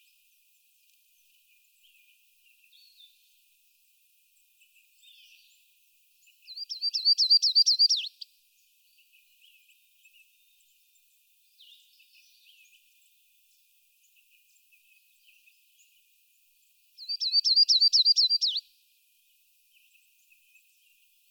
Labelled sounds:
Myrtle Warbler (Setophaga coronata)
- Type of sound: song